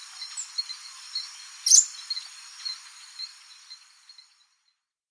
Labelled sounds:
Cattle Tyrant (Machetornis rixosa)
- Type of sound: call
- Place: Reserva Ecológica de Guapi Açu (REGUA), RJ, Brazil
- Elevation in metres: 30
- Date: 2015-11-26 17:40